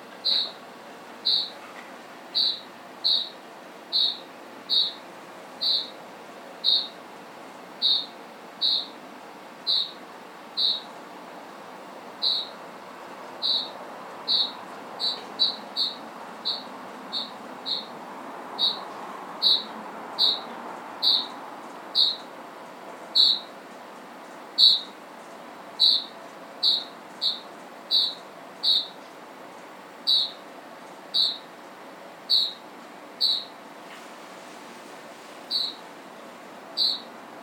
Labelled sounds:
Canyon Wren (Catherpes mexicanus)
- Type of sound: call